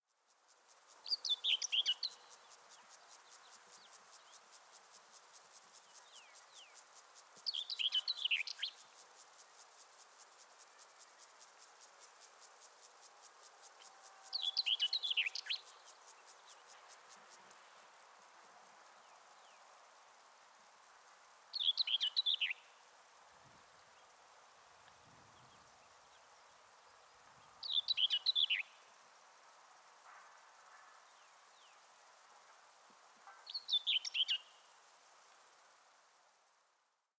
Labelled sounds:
Common Whitethroat (Curruca communis)
- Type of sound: song
- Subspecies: rubicola
- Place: Ulaanbaatar, Khan-Uul, Ulaanbaatar, Mongolia
- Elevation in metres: 1500
- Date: 2019-07-06 16:00